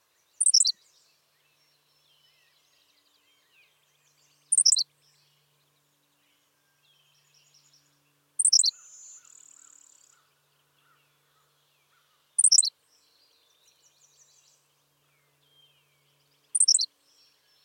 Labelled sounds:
Henslow's Sparrow (Centronyx henslowii)
- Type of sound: song